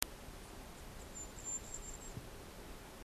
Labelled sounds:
Masked Flowerpiercer (Diglossa cyanea)
- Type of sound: song
- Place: La Lana, San Pedro de los Milagros, Antioquia, Colombia
- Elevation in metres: 2650